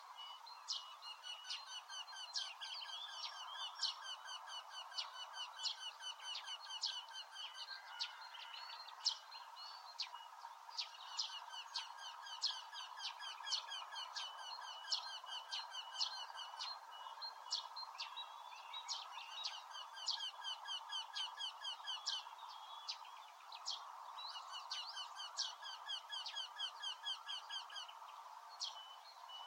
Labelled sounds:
Eurasian Wryneck (Jynx torquilla)
- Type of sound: song
- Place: Kupina, Općina Oprisavci, Brodsko-posavska županija, Croatia
- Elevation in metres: 80
- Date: 2021-04-13 07:30